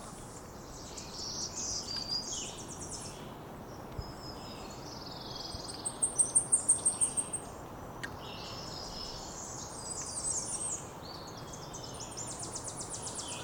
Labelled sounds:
Black-throated Green Warbler (Setophaga virens)
- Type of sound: song